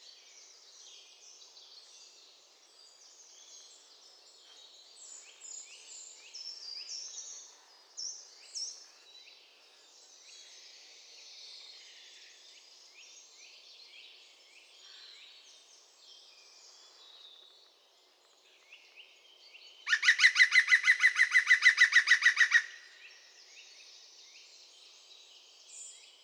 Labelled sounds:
European Green Woodpecker (Picus viridis)
- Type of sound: song